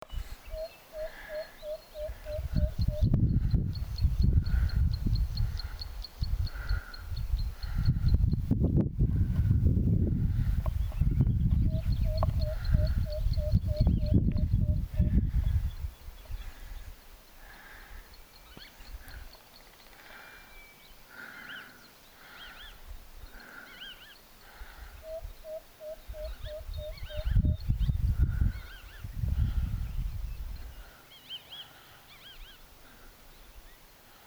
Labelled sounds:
Acacia Pied Barbet (Tricholaema leucomelas)
- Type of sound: call
- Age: adult
- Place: Sandymountpark, Fauresmith, Free State, South Africa
- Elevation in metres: 1500
- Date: 2020-11-16 08:30